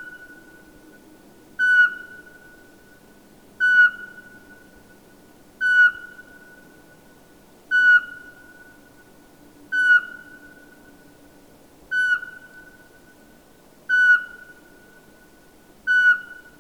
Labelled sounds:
Eurasian Pygmy Owl (Glaucidium passerinum)